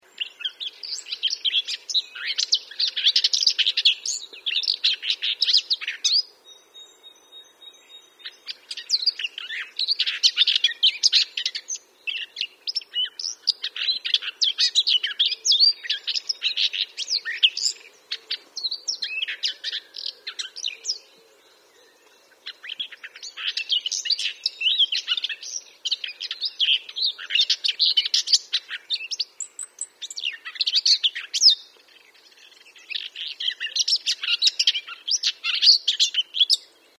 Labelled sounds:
Common Whitethroat (Curruca communis)
- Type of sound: song
- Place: Spain Can Jorba_PN Montserrat, Catalunya, Spain
- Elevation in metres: 500
- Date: 2013-05-01 07:21